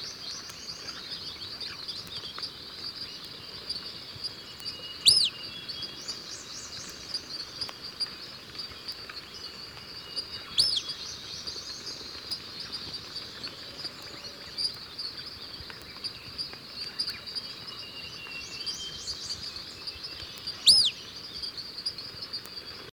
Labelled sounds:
Sierran Elaenia (Elaenia pallatangae)
- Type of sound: call